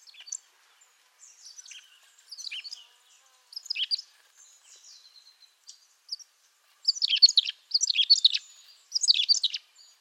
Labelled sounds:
Mexican Chickadee (Poecile sclateri)